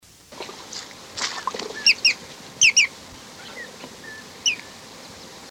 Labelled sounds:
Lesser Yellowlegs (Tringa flavipes)
- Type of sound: flight call
- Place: Cotopaxi: Laguna de Limpiopungo, Ecuador
- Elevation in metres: 3850
- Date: 1983-10-10